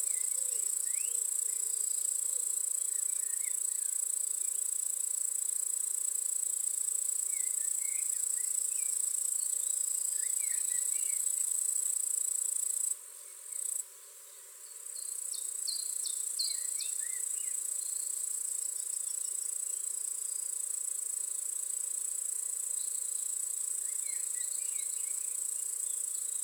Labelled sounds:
Common Chiffchaff (Phylloscopus collybita)